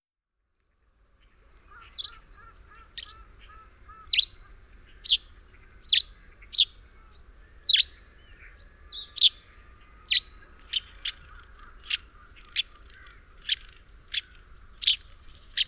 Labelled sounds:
Eurasian Tree Sparrow (Passer montanus)
- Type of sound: call, flight call
- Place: Estany d'Ivars-Vilasana, El Pla d'Urgell, Catalunya, Spain
- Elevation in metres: 240
- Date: 2020-01-18 10:02
- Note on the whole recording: Different calls from a single bird found calling fro a reed-bed, before flying and settling in a nearby tree